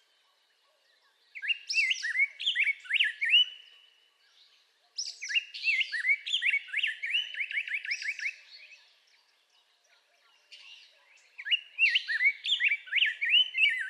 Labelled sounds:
Yellow Grosbeak (Pheucticus chrysopeplus)
- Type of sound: song